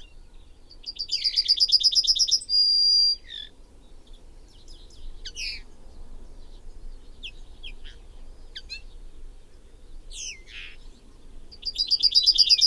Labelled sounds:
Yellowhammer (Emberiza citrinella)
- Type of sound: song